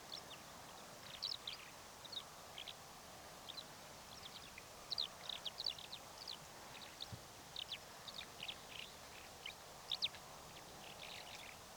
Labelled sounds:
Calandra Lark (Melanocorypha calandra)